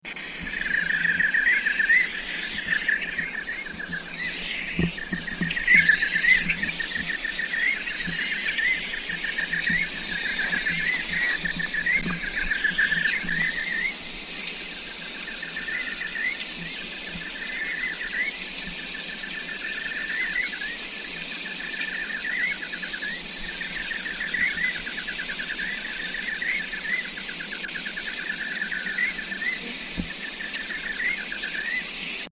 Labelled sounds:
Least Nighthawk (Chordeiles pusillus)
- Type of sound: song
- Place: Passo de Camaragibe, Alagoas, Brazil
- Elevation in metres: 10
- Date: 2011-06-05 19:30
- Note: FNJV 30202